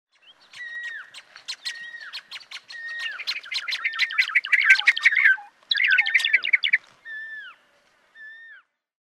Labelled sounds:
White-crested Helmetshrike (Prionops plumatus)